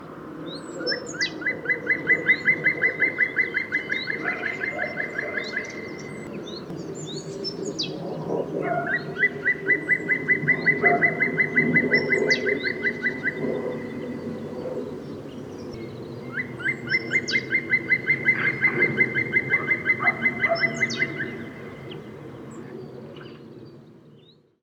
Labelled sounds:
Black Woodpecker (Dryocopus martius)
- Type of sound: call
- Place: Chassey, Côte-d'Or, Bourgogne-Franche-Comté, France
- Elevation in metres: 360
- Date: 2022-02-23 09:10